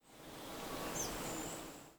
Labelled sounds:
Common Chaffinch (Fringilla coelebs)
- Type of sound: call
- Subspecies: maderensis
- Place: Madeira, Madeira, Portugal
- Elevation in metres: 850
- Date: 2016-05-02 10:15